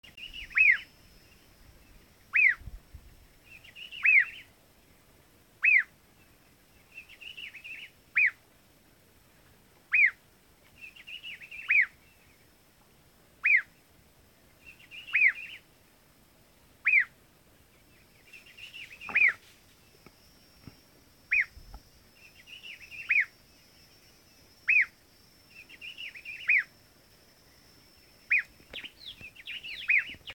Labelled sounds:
Pygmy Nightjar (Nyctipolus hirundinaceus)
- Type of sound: song
- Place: Pão de Açúcar, Alagoas, Brazil
- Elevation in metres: 90
- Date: 2013-03-06 05:00
- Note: TINHAM DOIS INDIVÍDUOS SOBRE UMA GRANDE PEDRA E UM DELES CANTAVA LEVANTANDO A CABEÇA...MUITO INTERESSANTE!!